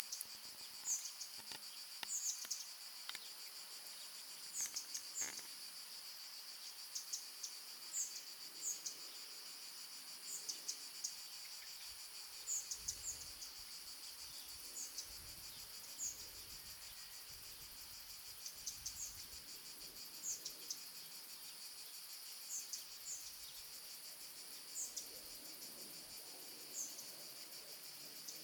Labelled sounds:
Spotted Flycatcher (Muscicapa striata)
- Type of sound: song
- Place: Torrent de Malitrau. Badalona, Spain
- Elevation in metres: 140
- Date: 2018-07-12 19:45